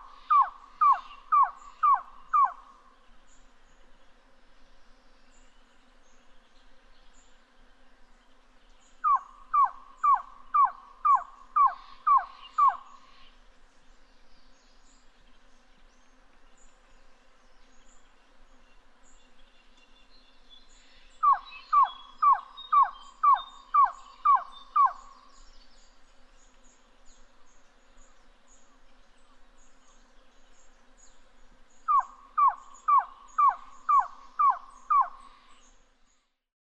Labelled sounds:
Mountain Trogon (Trogon mexicanus)
- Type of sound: song